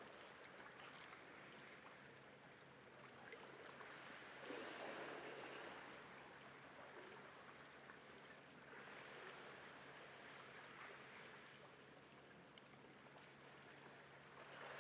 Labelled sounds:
Black Guillemot (Cepphus grylle)